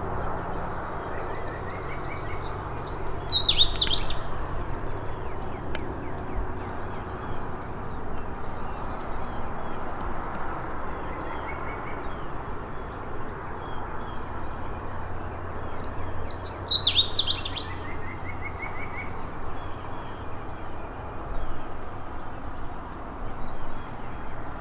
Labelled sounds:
Louisiana Waterthrush (Parkesia motacilla)
- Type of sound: song